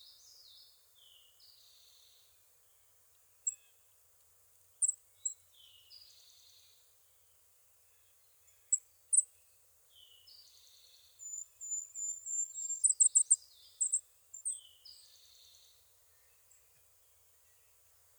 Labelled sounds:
Golden-crowned Kinglet (Regulus satrapa)